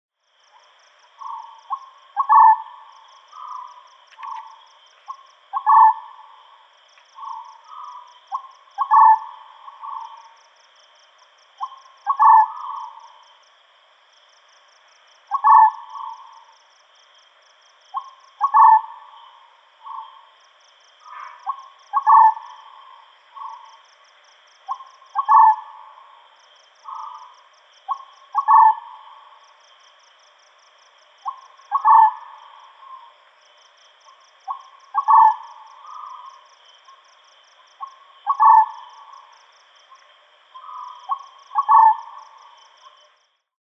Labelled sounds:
Oriental Scops Owl (Otus sunia)
- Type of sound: song
- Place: Road to Chidya Tapu, South Andaman County, Andaman and Nicobar Islands, India
- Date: 2017-04-21 18:30
- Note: Song of two birds